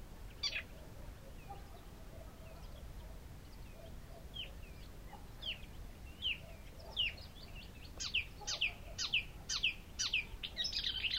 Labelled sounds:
Marsh Warbler (Acrocephalus palustris)
- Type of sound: song